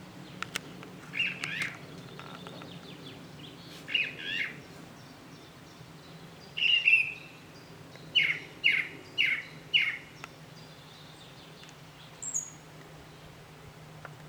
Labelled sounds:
Song Thrush (Turdus philomelos)
- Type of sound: song
- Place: Mariënberg, Hardenberg, Overijssel, Netherlands
- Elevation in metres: 8
- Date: 2014-07-20 11:30